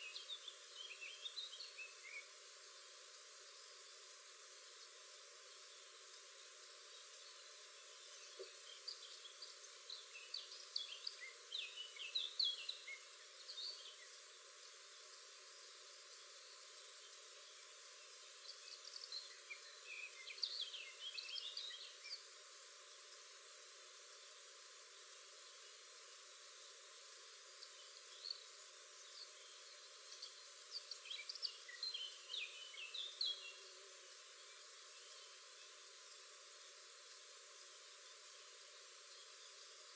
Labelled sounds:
Eurasian Blackcap (Sylvia atricapilla)
- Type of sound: song